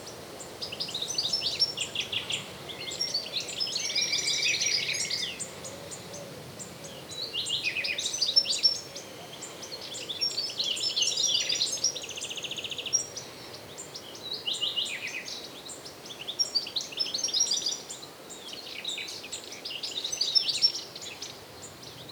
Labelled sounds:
European Goldfinch (Carduelis carduelis)
- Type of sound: call, song
- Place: Vila Nova de Cacela (near Tavira), Vila Real de Santo António, Faro, Portugal
- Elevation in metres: 0
- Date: 2019-05-04 20:02